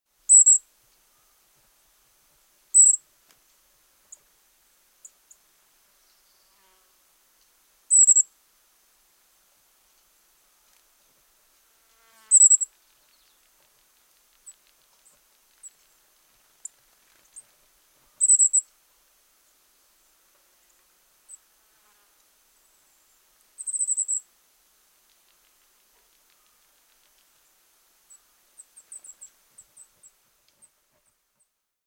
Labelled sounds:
Golden-crowned Kinglet (Regulus satrapa)
- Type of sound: alarm call, call
- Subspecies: olivaceus
- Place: Deer Park Campground, Olympic National Park, Washington, United States
- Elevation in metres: 1600
- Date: 2015-08-19 12:15